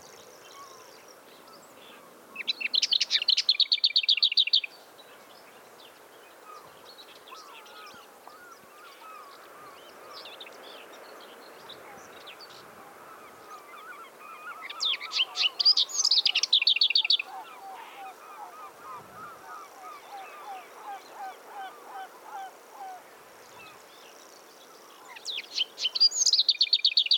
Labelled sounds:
Lesser Whitethroat (Curruca curruca)
- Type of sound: song